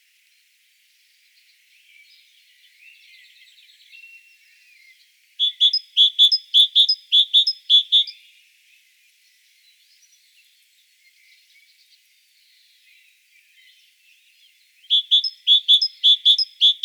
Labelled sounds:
Great Tit (Parus major)
- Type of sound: song